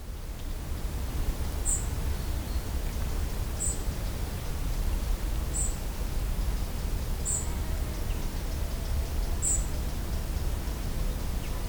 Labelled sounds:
Spotted Flycatcher (Muscicapa striata)
- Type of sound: call
- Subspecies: striata
- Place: Cornelly, Péron, Ain, France
- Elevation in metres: 460
- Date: 2013-08-05 09:30
- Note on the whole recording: Calls by several members of a family